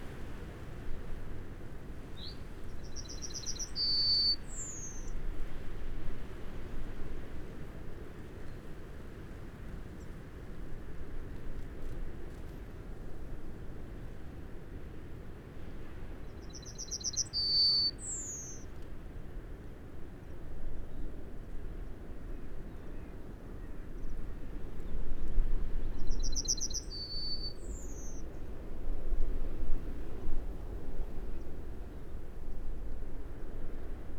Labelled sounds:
Yellowhammer (Emberiza citrinella)
- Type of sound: call, song
- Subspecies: citrinella
- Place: Ryedale District, (near Helperthorpe), North Yorkshire, England, United Kingdom
- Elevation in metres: 90
- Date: 2020-03-28 05:44